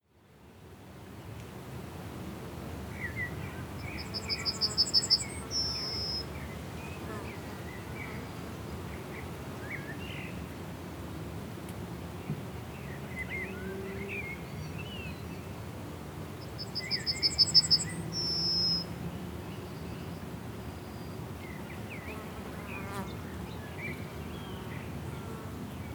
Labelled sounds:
Yellowhammer (Emberiza citrinella)
- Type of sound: song
- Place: Naturpark Stromberg-Heuchelberg, Baden-Württemberg, Germany
- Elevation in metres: 300
- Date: 2019-06-07 15:57
- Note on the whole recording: Songtype XsB. Field hedge. High-pass filter 75 Hz 48 dB